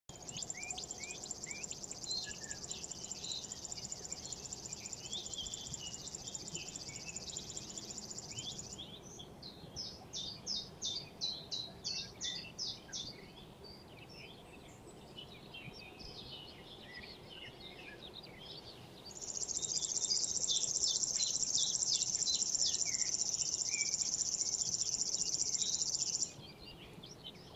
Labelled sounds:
River Warbler (Locustella fluviatilis)
- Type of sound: song
- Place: Dahme-Spreewald (near Heidesee), Brandenburg, Germany
- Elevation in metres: 40
- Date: 2015-05-29 05:45